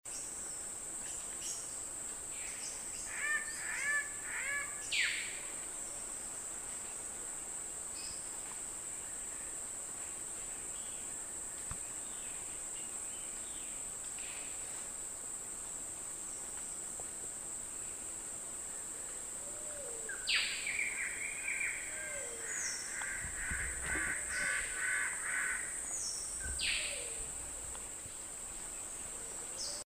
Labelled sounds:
King Bird-of-paradise (Cicinnurus regius)
- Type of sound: call
- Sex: male
- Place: Elevala River, Western Province, Indonesia
- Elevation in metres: 150
- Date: 2009-08-16